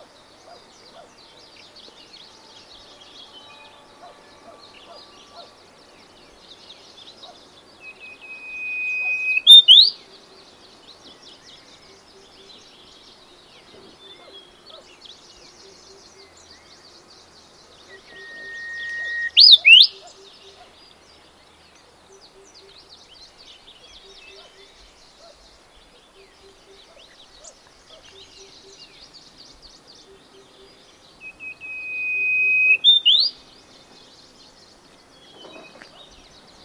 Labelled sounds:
Brown-flanked Bush Warbler (Horornis fortipes)